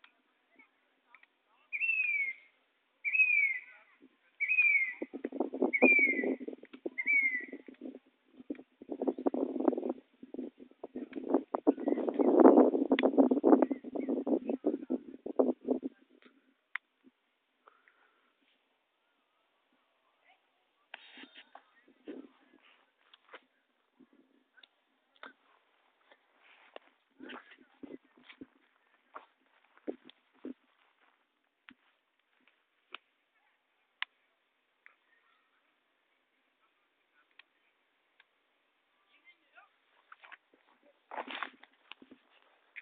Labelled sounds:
Grey-bellied Cuckoo (Cacomantis passerinus)
- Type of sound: call